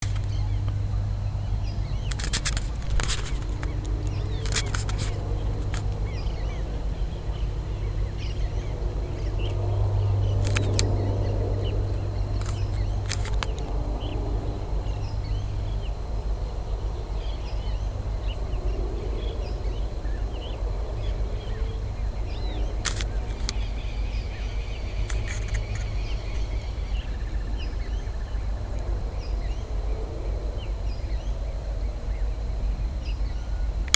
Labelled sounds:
Sooty-fronted Spinetail (Synallaxis frontalis)
- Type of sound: song
- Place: Iporá, State of Goiás, Brazil
- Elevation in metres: 600
- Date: 2022-09-24 07:25
- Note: Edge of native forest fragment on Royal Road